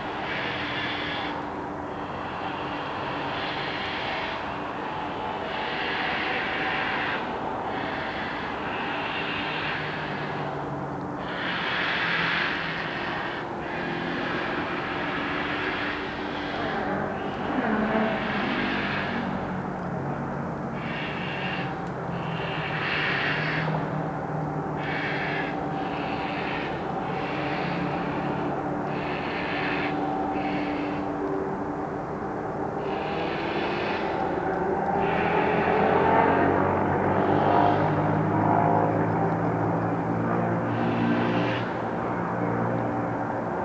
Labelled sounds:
Grey Heron (Ardea cinerea)